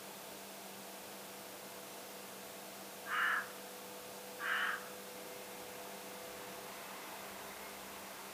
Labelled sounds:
Rook (Corvus frugilegus)
- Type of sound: call, flight call, nocturnal flight call
- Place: Rochefort, Charente-Maritime, Nouvelle-Aquitaine, France
- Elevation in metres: 10
- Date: 2023-02-19 05:31